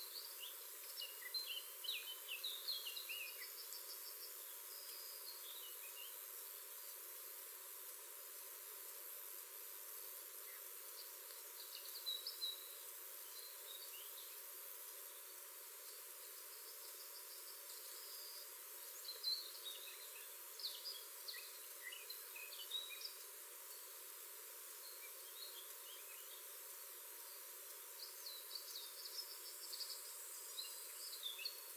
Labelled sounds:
Eurasian Blackcap (Sylvia atricapilla)
- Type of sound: song